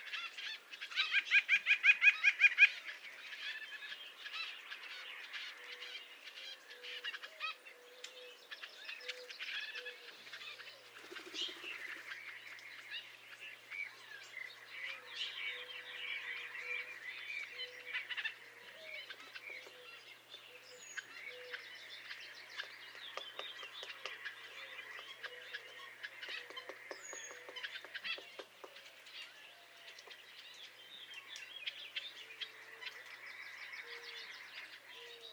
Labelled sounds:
White-breasted Nuthatch (Sitta carolinensis)